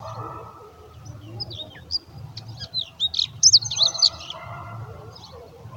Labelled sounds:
Brown Rock Chat (Oenanthe fusca)
- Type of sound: song
- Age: adult
- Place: Koshta, Rewa, Madhya Pradesh, India
- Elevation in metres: 320
- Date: 2021-03-19 08:30